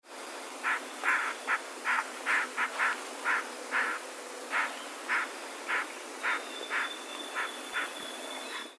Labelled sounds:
Olive-breasted Greenbul (Arizelocichla kikuyuensis)
- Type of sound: call
- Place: Mgahinga National Park, Kisoro, Uganda
- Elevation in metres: 2400
- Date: 2015-02-24 10:47